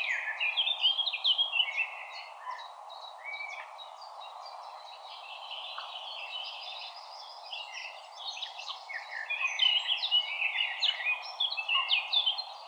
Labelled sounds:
Eurasian Blackcap (Sylvia atricapilla)
- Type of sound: song